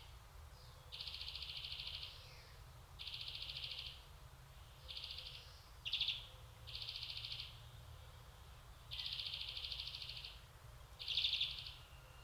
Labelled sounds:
European Greenfinch (Chloris chloris)
- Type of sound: song